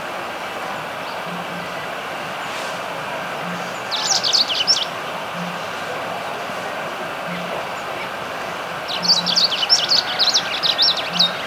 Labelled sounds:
Lemon-breasted Canary (Crithagra citrinipectus)
- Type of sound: song